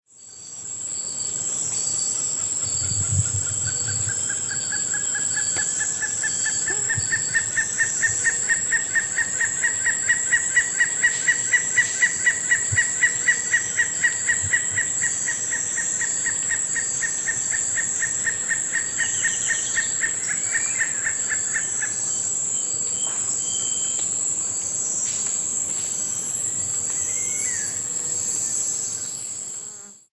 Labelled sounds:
Grey-headed Kite (Leptodon cayanensis)
- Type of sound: call, song
- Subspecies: cayanensis
- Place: Esmeraldas: Playa de Oro, village and vicinity, Río Santiago, Ecuador
- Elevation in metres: 70
- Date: 1997-06-05